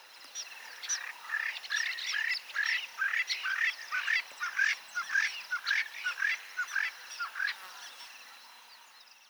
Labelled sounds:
Red-necked Spurfowl (Pternistis afer)
- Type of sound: song
- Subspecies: cranchii
- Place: Mbuela, Kisantu, Bas-Congo, Congo (Democratic Republic)
- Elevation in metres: 550
- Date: 2017-03-26 06:45